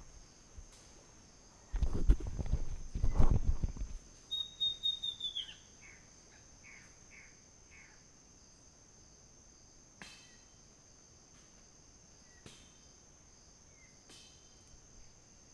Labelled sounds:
Southern Chestnut-tailed Antbird (Sciaphylax hemimelaena)
- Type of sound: ? song